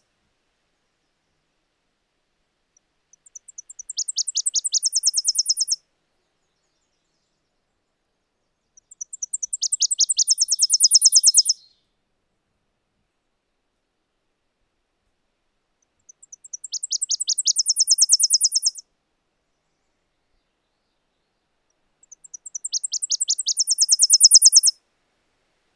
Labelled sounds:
Tennessee Warbler (Leiothlypis peregrina)
- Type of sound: song